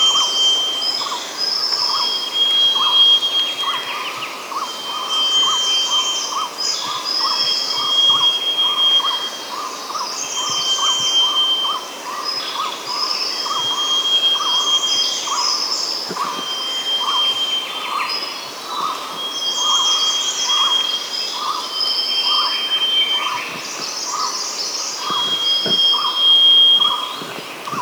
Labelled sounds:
Green Cochoa (Cochoa viridis)
- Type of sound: song